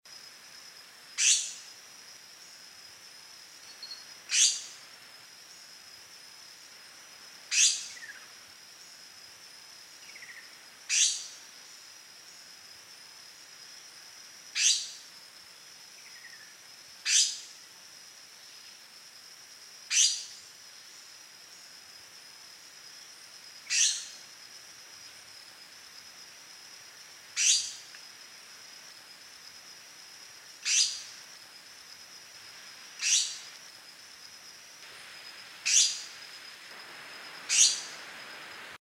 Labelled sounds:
Black-cheeked Gnateater (Conopophaga melanops)
- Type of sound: call
- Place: Estação Ecológica de Murici, Murici, Alagoas, Brazil
- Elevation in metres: 580
- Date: 2007-12-10 6:51
- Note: DCB 599-8a